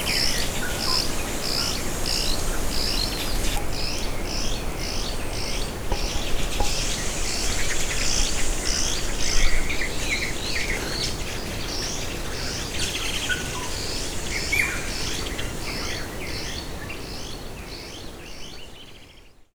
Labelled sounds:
Clarke's Weaver (Ploceus golandi)
- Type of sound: call